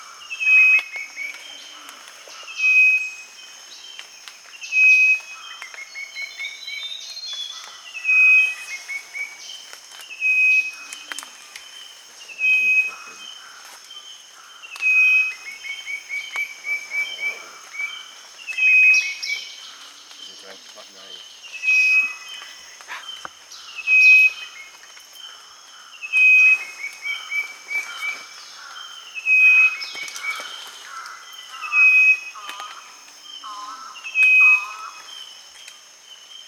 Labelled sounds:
Striped Wren-Babbler (Kenopia striata)
- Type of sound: song
- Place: Sabah; Danum Valley Conservation Area, Malaysia
- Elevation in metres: 550
- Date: 2018-02-25 10:00